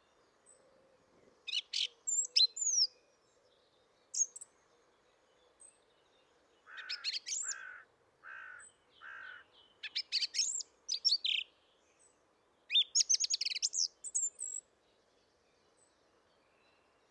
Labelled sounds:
Song Thrush (Turdus philomelos)